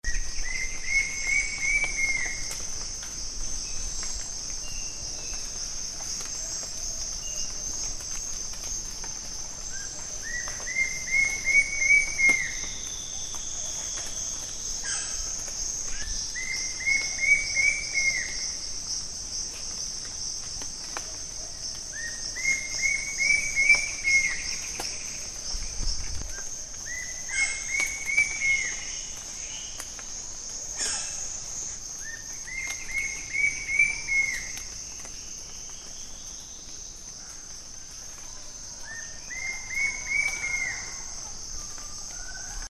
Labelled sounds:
Citron-bellied Attila (Attila citriniventris)
- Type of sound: song
- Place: Orellana, Ecuador
- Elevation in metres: 240
- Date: 2012-12-20 07:30